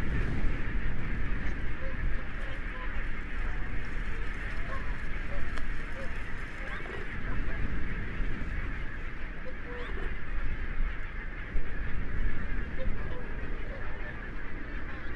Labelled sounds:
Whooper Swan (Cygnus cygnus)